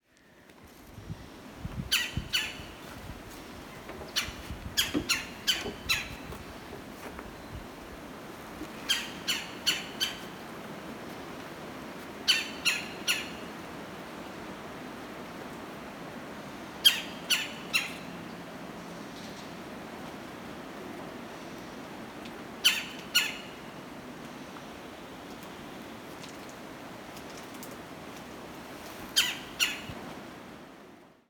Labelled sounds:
Red-bellied Woodpecker (Melanerpes carolinus)
- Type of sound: call
- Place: Corkscrew Swamp, Collier County, Florida, United States
- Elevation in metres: 10
- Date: 2020-01-10 10:00